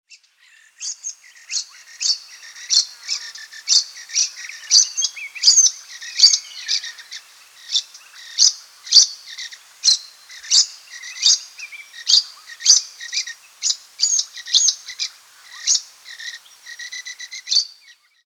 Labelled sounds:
Rufous Babbler (Argya subrufa)
- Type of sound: call
- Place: Top Slip, Indira Gandhi National Park, Coimbatore, Tamil Nadu, India
- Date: 2002-11-26